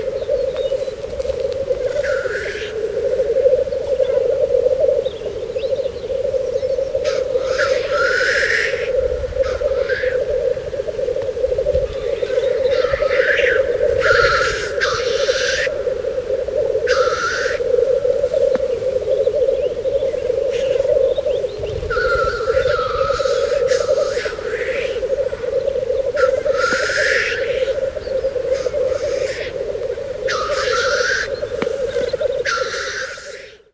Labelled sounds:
Black Grouse (Lyrurus tetrix)
- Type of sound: song